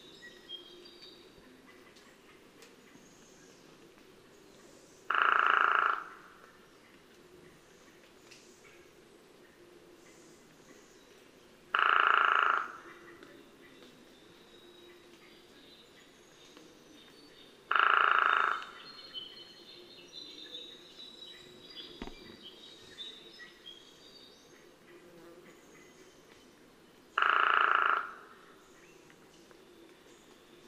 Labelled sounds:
Hairy Woodpecker (Leuconotopicus villosus)
- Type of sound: drumming